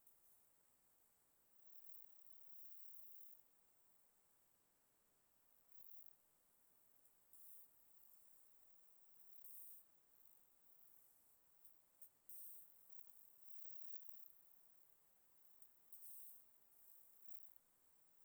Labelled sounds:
Iberian Bush-cricket (Platycleis iberica)
- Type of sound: calling song